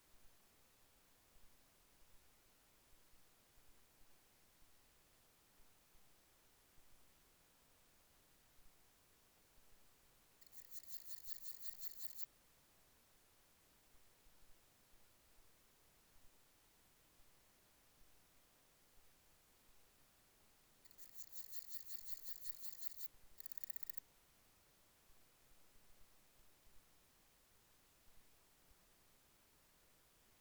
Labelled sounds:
Panaitoliko Greek Bush-cricket (Parnassiana panaetolikon)
- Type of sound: calling song